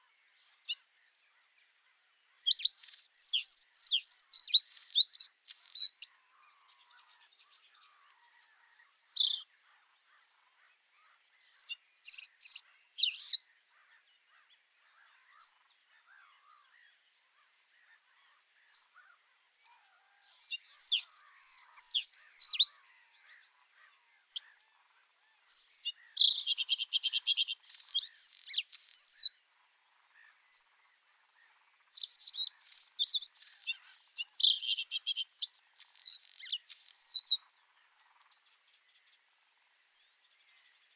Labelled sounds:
Bluethroat (Luscinia svecica)
- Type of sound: song